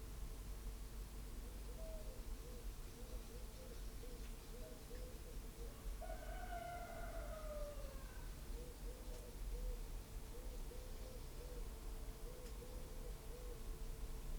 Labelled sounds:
Barn Swallow (Hirundo rustica)
- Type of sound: call